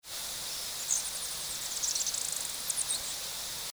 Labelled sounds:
Rainbow Starfrontlet (Coeligena iris)
- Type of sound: song
- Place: Utuana, Canton Calvas, Loja, Ecuador
- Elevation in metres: 2500
- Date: 1998-04-24